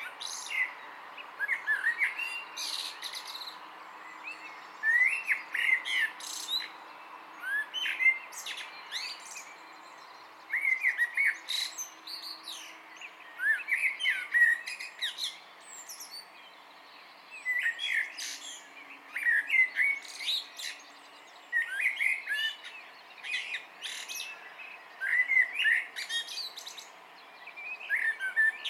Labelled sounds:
Common Blackbird (Turdus merula)
- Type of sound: song